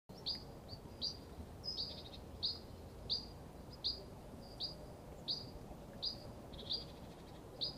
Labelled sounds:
European Pied Flycatcher (Ficedula hypoleuca)
- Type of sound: call
- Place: Dahme-Spreewald (near Heidesee), Brandenburg, Germany
- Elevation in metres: 50
- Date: 2016-08-26 07:50